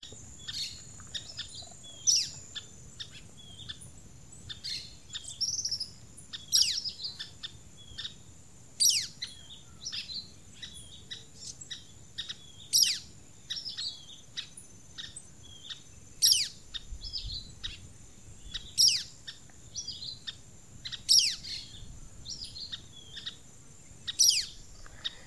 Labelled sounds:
Social Flycatcher (Myiozetetes similis)
- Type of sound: call
- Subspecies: columbianus
- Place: Bahía Drake, Puntarenas, Costa Rica
- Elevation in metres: 40
- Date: 2020-01-24 07:00